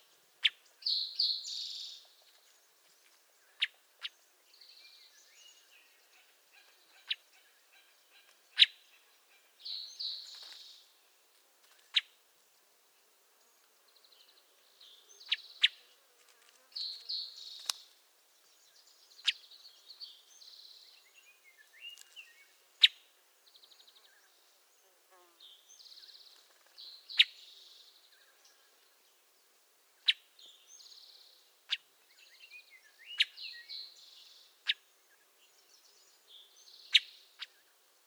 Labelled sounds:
Hepatic Tanager (Piranga hepatica)
- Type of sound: call